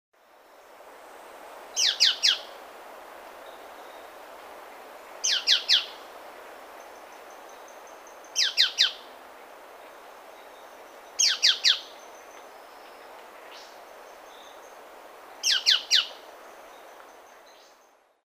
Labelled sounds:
Choco Tapaculo (Scytalopus chocoensis)
- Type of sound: call
- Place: Esmeraldas: El Cristal Alto, Río Pachamama valley, Ecuador
- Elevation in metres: 1250